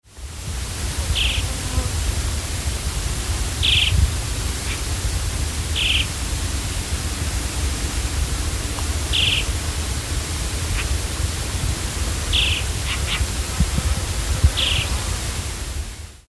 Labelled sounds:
Southern Martin (Progne elegans)
- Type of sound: call
- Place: Salta: El Churcal, Tin Tin, PN Cardones, Argentina
- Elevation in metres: 2890
- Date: 2019-01-23 09:25
- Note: Adult male perched